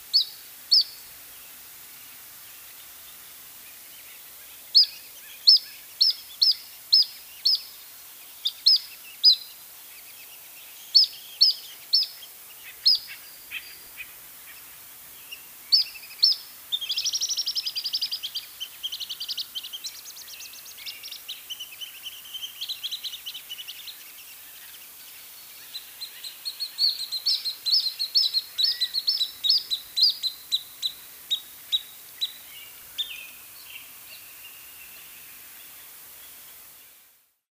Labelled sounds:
Pygmy Nuthatch (Sitta pygmaea)